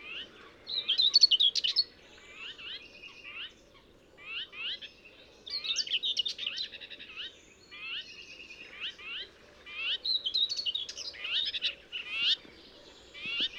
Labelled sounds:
Common Whitethroat (Curruca communis)
- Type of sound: song